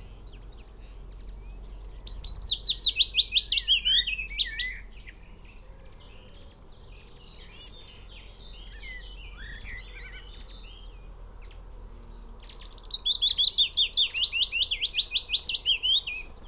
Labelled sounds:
Willow Warbler (Phylloscopus trochilus)
- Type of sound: song